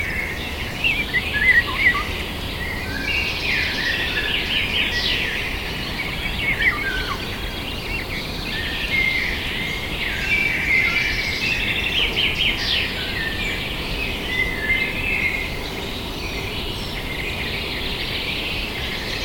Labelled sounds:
Eurasian Golden Oriole (Oriolus oriolus)
- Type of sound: song
- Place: Hummelstaviken, Trögden, Uppland, Sweden
- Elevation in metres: 0
- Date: 2019-06-05 10:30